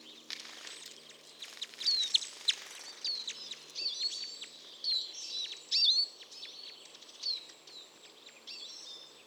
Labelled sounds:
Red Crossbill (Loxia curvirostra)
- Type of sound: flight call
- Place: Saint-Léger-en-Yvelines, Yvelines, Île-de-France, France
- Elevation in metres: 130
- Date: 2021-03-07 08:00